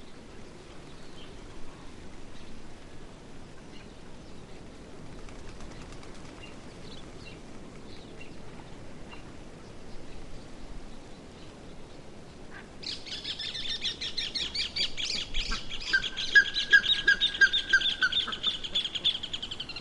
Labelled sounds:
Plumbeous Ibis (Theristicus caerulescens)
- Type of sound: song